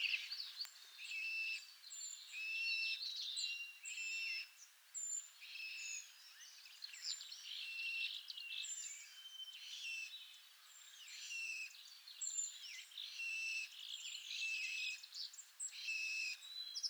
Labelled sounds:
Hepatic Tanager (Piranga hepatica)
- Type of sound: begging call